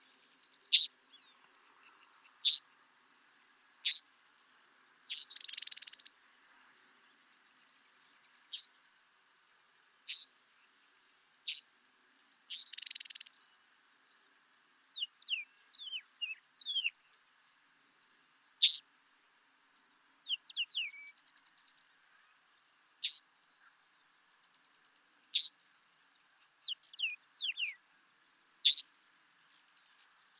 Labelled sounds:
Eastern Meadowlark (Sturnella magna)
- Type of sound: call, subsong
- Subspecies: auropectoralis
- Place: Parque Estatal Sierra Morelos, Toluca de Lerdo, Toluca, Estado de México, Mexico
- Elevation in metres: 2700
- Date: 2021-10-27 10:30